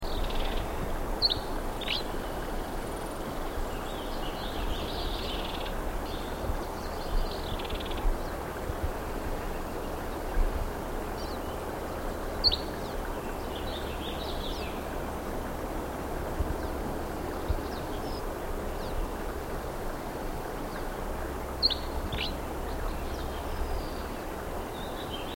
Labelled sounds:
American Dusky Flycatcher (Empidonax oberholseri)
- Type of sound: song
- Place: Rocky Mountain National Park, CO, United States
- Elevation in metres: 2500
- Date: 2009-07-01